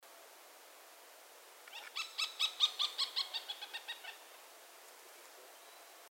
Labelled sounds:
Arabian Woodpecker (Dendrocoptes dorae)
- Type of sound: call
- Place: Aseer Province, Saudi Arabia
- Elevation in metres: 2200
- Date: 2014-01-24 12:30
- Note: Single bird calling (rarely!) while feeding in juniper tree